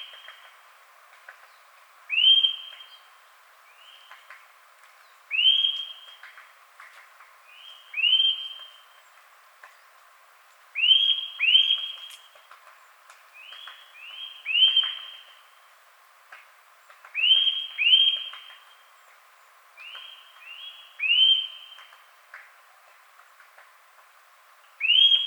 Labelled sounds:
Eurasian Nuthatch (Sitta europaea)
- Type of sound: song